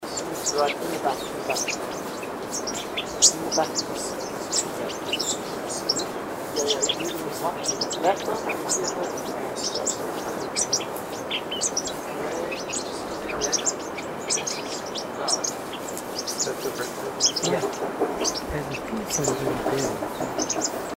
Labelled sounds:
Green-tailed Sunbird (Aethopyga nipalensis)
- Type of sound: call, song
- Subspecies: koelzi
- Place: Yangkhil Resort, Trongsa, Bhutan
- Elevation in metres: 2100
- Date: 2012-11-06 11:00
- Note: Male singing at a few flowering cherry trees at the edge of town. There were several males and females here feeding on nectar